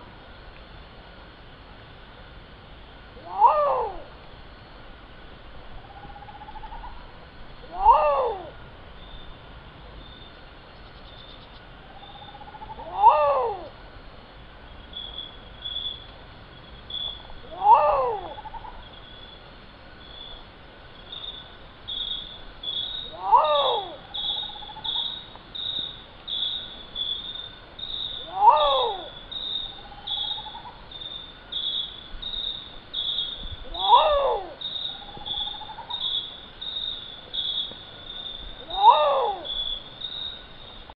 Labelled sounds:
Long-tailed Potoo (Nyctibius aethereus)
- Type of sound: song